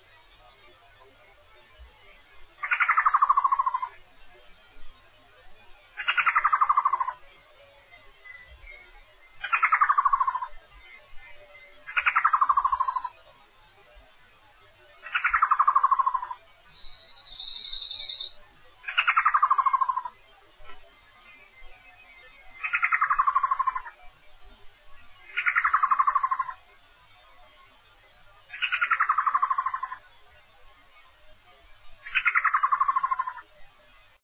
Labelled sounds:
Manu Antbird (Cercomacra manu)
- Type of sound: call